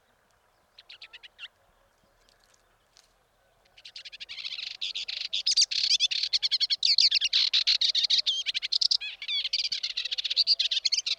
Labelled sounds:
Sykes's Warbler (Iduna rama)
- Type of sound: song
- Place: Taukum desert, Almaty Province, Kazakhstan
- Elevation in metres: 400
- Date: 2014-05-17 17:30